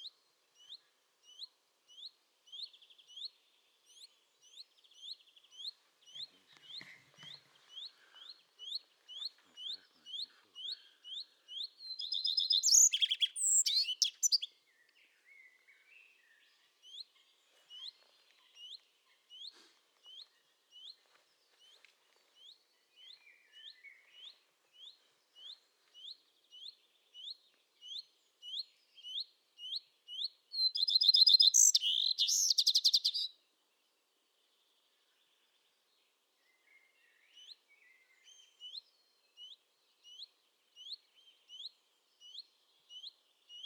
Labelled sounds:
Common Redstart (Phoenicurus phoenicurus)